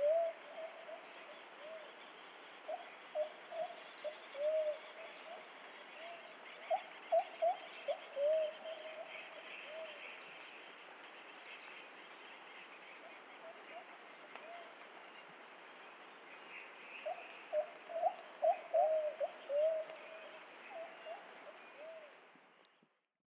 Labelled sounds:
Plumbeous Pigeon (Patagioenas plumbea)
- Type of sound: song